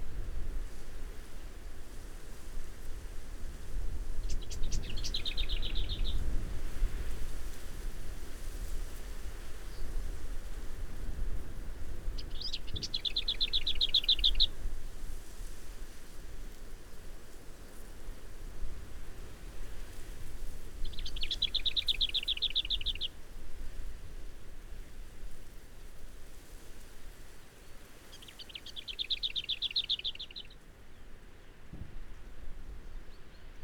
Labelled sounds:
Lesser Whitethroat (Curruca curruca)
- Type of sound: song